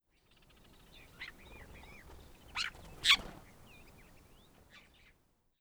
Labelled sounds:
Woodchat Shrike (Lanius senator)
- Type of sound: call, flight call
- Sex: male
- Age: adult
- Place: Tierra de Tábara (near Perilla de Castro), Zamora, Castile and León, Spain
- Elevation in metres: 750
- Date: 2023-04-05 15:00
- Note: Male claiming in flight and attacking another one that was perched on an holm tree